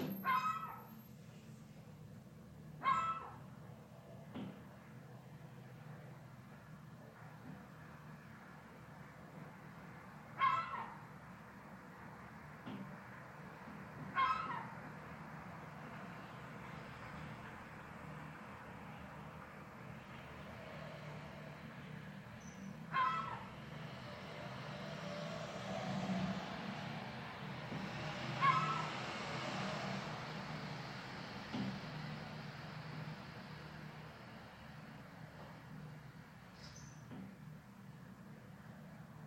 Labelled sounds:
European Herring Gull (Larus argentatus)